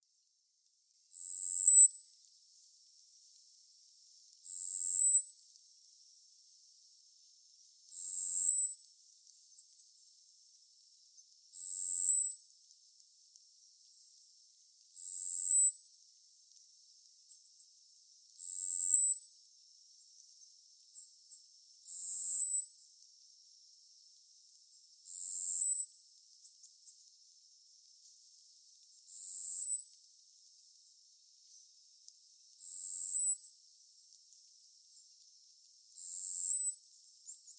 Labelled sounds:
Long-tailed Bush Warbler (Locustella caudata)
- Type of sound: song
- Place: Mount Kitanglad Range Natural Park (near Malaybalay City), Bukidnon, Northern Mindanao, Philippines
- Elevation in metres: 1900
- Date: 2016-03-25 13:00